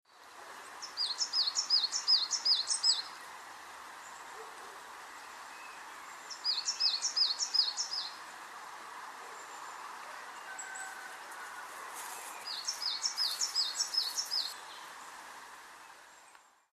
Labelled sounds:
Coal Tit (Periparus ater)
- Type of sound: song
- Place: Sítio de Cabanas, São Vicente, Braga, Braga, Portugal
- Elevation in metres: 150
- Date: 2018-04-14 13:19